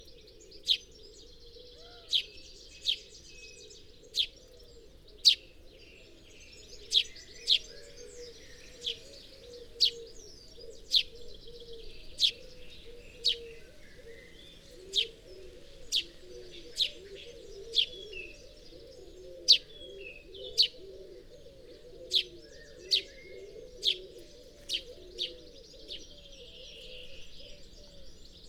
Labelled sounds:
Eurasian Tree Sparrow (Passer montanus)
- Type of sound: call
- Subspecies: montanus
- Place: Ryedale District, (near Helperthorpe), North Yorkshire, England, United Kingdom
- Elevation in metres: 80
- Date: 2017-06-12